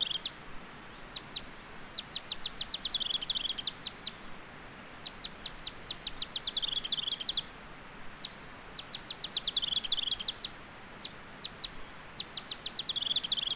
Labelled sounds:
Buff-winged Cinclodes (Cinclodes fuscus)
- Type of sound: song